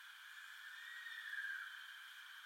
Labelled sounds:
Brown Wood Owl (Strix leptogrammica)
- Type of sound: alarm call
- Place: Bukit Fraser, Raub, Pahang, Malaysia
- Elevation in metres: 1300
- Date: 2022-12-10 06:00